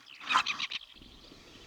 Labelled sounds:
Great Spotted Cuckoo (Clamator glandarius)
- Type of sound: call
- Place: Campo de Belchite (near Codo), Zaragoza, Aragon, Spain
- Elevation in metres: 260
- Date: 2022-05-18 06:00